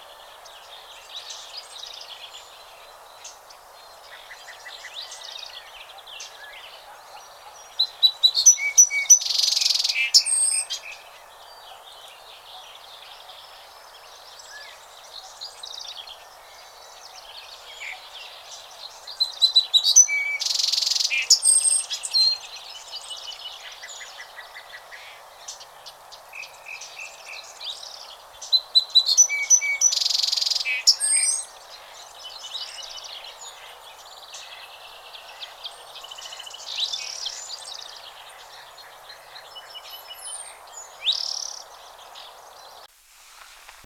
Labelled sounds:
Song Sparrow (Melospiza melodia)
- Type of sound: song